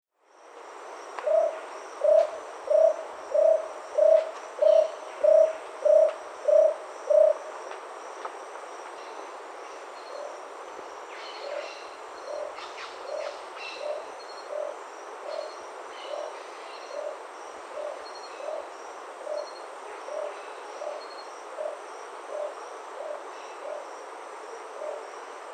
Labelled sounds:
Scarlet-crowned Barbet (Capito aurovirens)
- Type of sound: song
- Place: Cumaceba lodge, Loreto, Peru
- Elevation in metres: 100
- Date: 2010-07-28 14:30